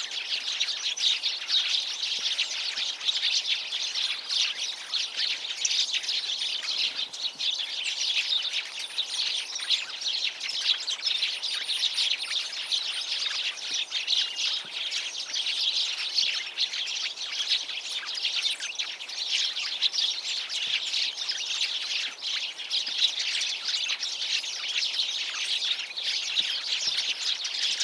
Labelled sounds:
Eurasian Tree Sparrow (Passer montanus)
- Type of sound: call